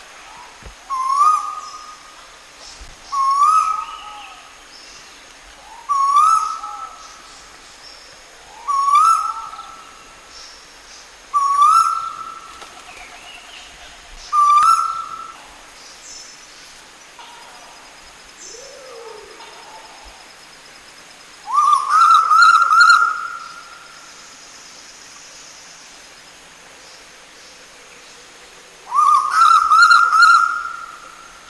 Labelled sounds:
Pacific Koel (Eudynamys orientalis)
- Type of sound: call, song
- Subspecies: picatus
- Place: Wetar Island, Indonesia
- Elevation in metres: 190
- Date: 2014-10-12 18:00